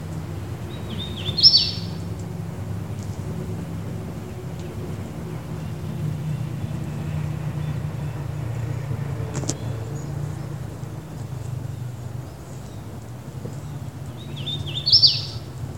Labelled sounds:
Hooded Warbler (Setophaga citrina)
- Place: Milton, Regional Municipality of Halton, Ontario, Canada
- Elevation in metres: 260
- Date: 2022-05-13 13:44
- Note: Based on previous advices, will try to guess this is Hooded Warbler?